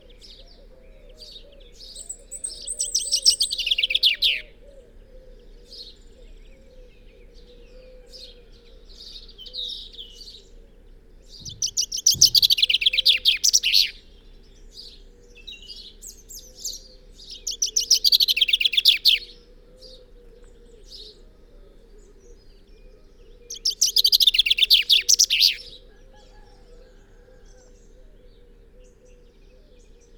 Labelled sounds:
Common Chaffinch (Fringilla coelebs)
- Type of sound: song
- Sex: male
- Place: Ryedale District (near Helperthorpe), North Yorkshire, England, United Kingdom
- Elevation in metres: 80
- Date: 2012-03-02 06:58